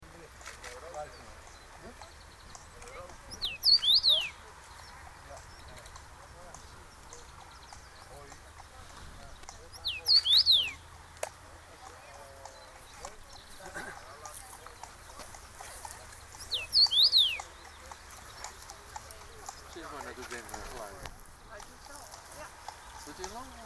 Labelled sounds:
Common Rosefinch (Carpodacus erythrinus)
- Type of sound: song
- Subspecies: erythrinus
- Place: De Zanderij, Katwijk aan den Rijn, Zuid-Holland, Netherlands
- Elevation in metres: 0
- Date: 2015-05-24 15:15
- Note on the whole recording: Adult male in breeding plumage singing vividly from small tree during sunny weather. There was a Common Rosefinch present at the same spot last year - might be the same bird. Background noise from passing cars, chatting birdwatchers and camera shutters. Recorded with internal microphone of Edirol R09-HR